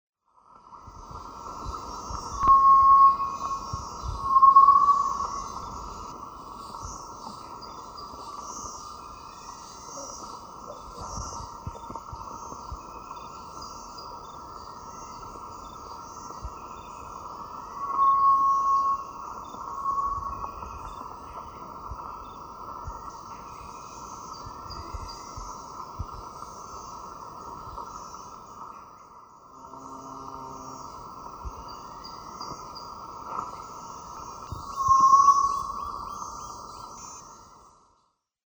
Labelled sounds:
White-throated Tinamou (Tinamus guttatus)
- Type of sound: song
- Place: Sucumbíos: 'Sacha Pacha Lodge', Ecuador
- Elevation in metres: 200
- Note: Moore et al. 2013: Bird Sounds of Ecuador DVD. 2nd interval shortened